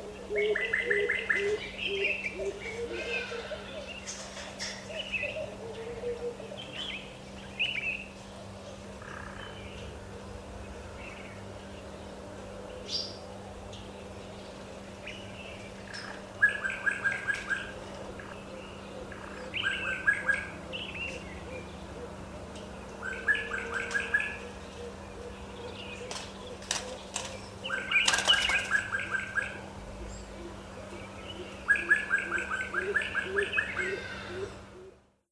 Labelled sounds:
Bokmakierie (Telophorus zeylonus)